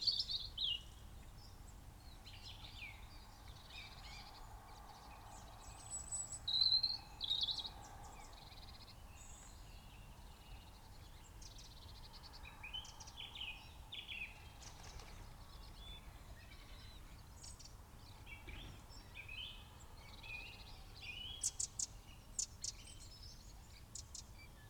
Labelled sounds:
European Robin (Erithacus rubecula)
- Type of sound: song